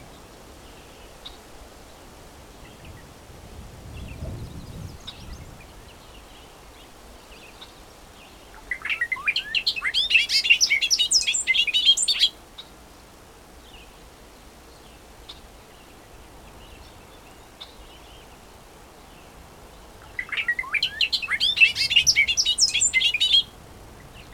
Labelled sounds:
Bobolink (Dolichonyx oryzivorus)
- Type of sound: song